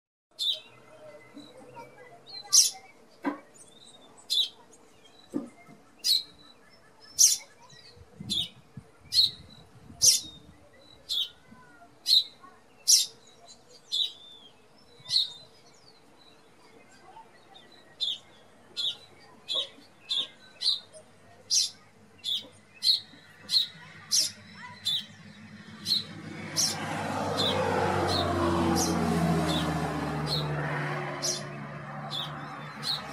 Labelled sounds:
Scarlet-rumped Tanager (Ramphocelus passerinii)
- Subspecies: costaricensis
- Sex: male
- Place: Pérez Zeledón, San José, Costa Rica
- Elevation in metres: 700
- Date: 2015-04-02 16:26